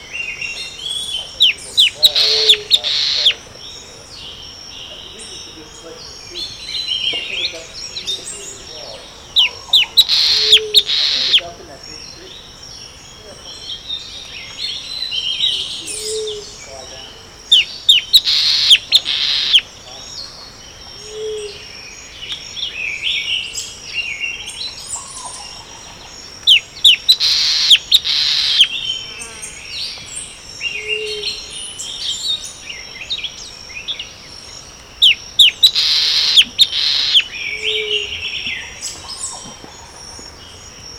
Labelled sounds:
Santa Marta Antbird (Drymophila hellmayri)
- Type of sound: song
- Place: near La Minca below RNA El Dorado, Sierra de Santa Marta, Magdalena, Colombia
- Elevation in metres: 800
- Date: 2016-04-03 09:00